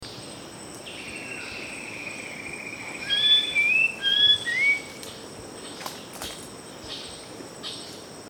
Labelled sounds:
Long-tailed Fantail (Rhipidura opistherythra)
- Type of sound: song
- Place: Tanimbar Islands: Site 1 Yamdena, Maluku, Indonesia
- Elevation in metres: 40
- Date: 2012-08-18 16:00
- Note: In remnant good forest along a stream